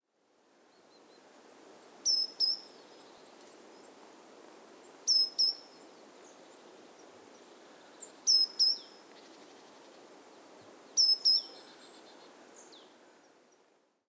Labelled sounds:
Great Tit (Parus major)
- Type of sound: call, imitation
- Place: Gemeinde Thüringen (near Thüringen), Bludenz District, Vorarlberg, Austria
- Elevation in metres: 750
- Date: 2023-01-28 10:00
- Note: perhaps an imitation of the call of a Coal Tit (Periparus ater)